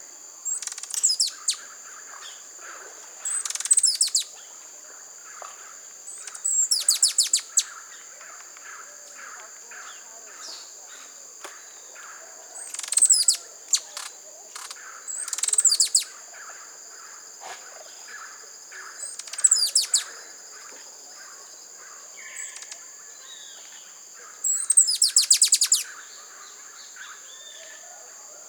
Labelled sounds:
Fiery Topaz (Topaza pyra)
- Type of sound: call
- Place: Reserva Natural Palmarí, Rio Javarí, AM, Brazil
- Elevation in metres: 80
- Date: 2019-01-15 16:30